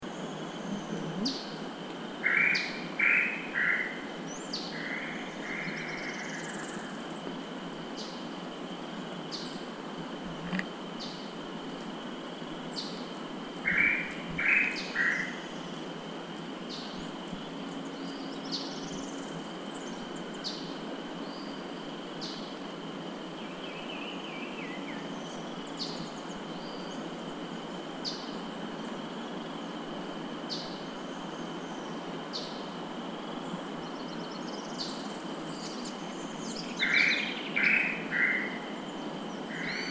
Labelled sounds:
Tataupa Tinamou (Crypturellus tataupa)
- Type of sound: song
- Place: Itapevi, São Paulo, Brazil
- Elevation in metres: 950
- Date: 2011-06-03 06:30
- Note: FNJV 30235